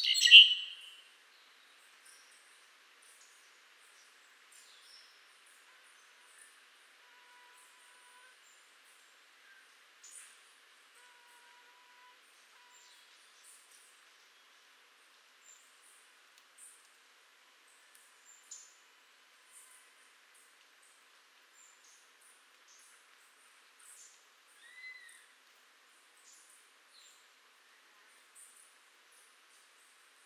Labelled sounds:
Brown-backed Solitaire (Myadestes occidentalis)
- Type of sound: song